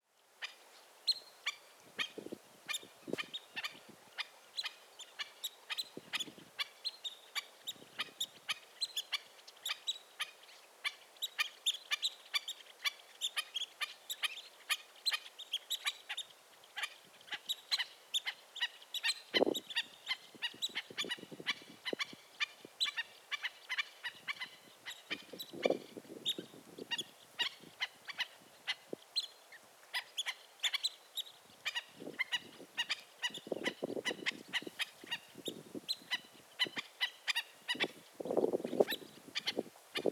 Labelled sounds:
Black-necked Stilt (Himantopus mexicanus)
- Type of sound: call
- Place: American Canyon Wetlands, Napa County, California, United States
- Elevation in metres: 0
- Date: 2023-08-25 10:00